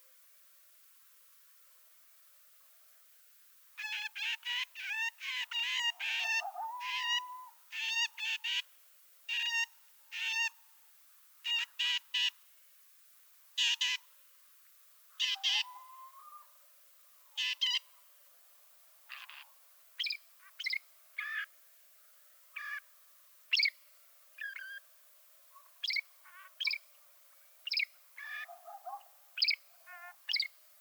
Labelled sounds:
Loggerhead Shrike (Lanius ludovicianus)
- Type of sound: song
- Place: Whitewater Draw WA, near McNeal, Cochise Co, Arizona, United States
- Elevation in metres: 1200
- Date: 2012-02-06 06:54